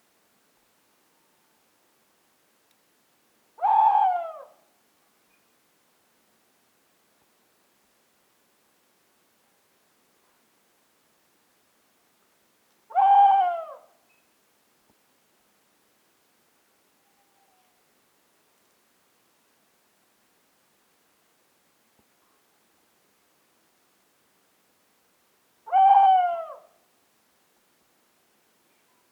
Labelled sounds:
Tawny Owl (Strix aluco)
- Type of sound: song